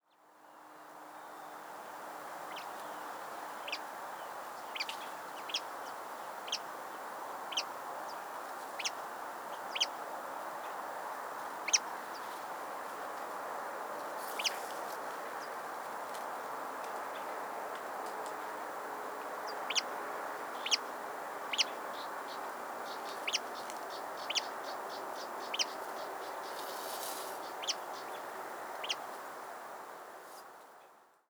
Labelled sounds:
Many-colored Rush Tyrant (Tachuris rubrigastra)
- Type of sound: call
- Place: Tranque La Cadellada, Batuco, Región Metropolitana, Chile
- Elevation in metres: 480
- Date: 2023-06-12 08:00